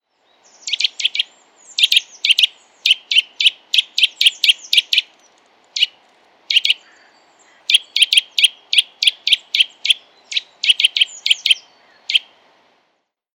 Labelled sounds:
Eurasian Nuthatch (Sitta europaea)
- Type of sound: call
- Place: Rönnholmen, Västerbottens län, Sweden
- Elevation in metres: 0
- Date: 2020-10-31 09:00